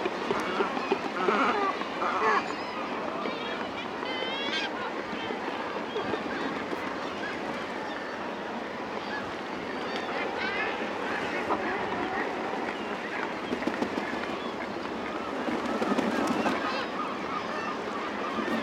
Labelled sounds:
European Shag (Gulosus aristotelis)
- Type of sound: call